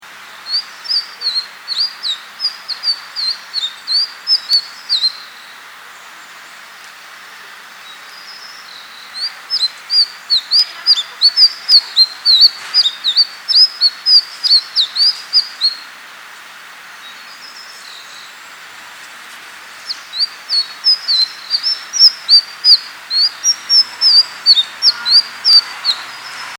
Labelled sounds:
Indigo Flycatcher (Eumyias indigo)
- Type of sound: song
- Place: Mount Kinabalu, Sabah, Borneo, Malaysia